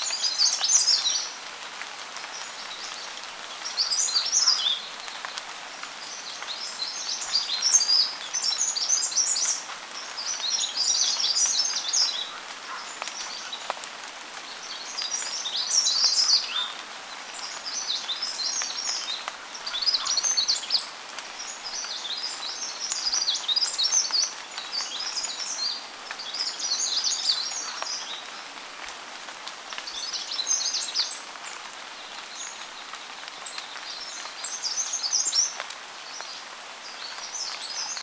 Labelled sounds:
Island Leaf Warbler (Phylloscopus poliocephalus)
- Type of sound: song